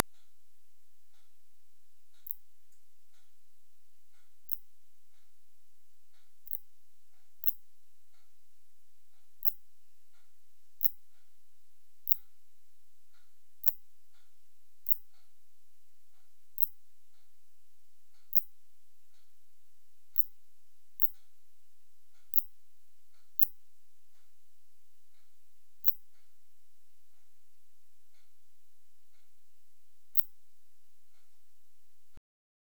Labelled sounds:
Mediterranean Katydid (Phaneroptera nana)
- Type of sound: calling song
- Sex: male
- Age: adult
- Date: 2018-08-01 05:39
- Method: studio recording
- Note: original filename: Phaneropteranana2018_151 M00323.WAV, M in Gazekäfig